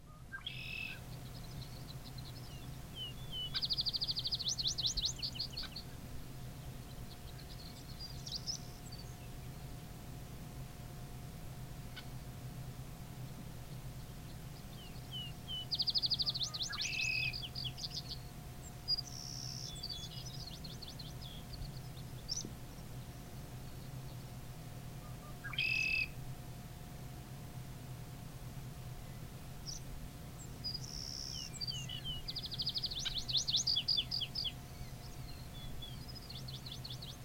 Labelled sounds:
Vesper Sparrow (Pooecetes gramineus)
- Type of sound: song
- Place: Kevin Rim, Toole County, Montana, United States
- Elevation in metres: 1200
- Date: 2015-05-12 07:30